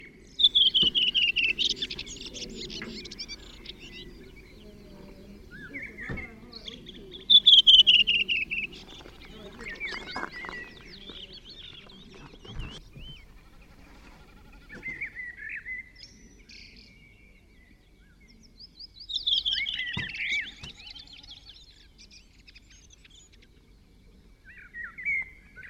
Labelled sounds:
Redwing (Turdus iliacus)
- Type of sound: song
- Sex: male
- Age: adult
- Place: Mörbylånga Municipality, Kalmar län, Sweden
- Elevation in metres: 30
- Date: 2021-05-11 17:40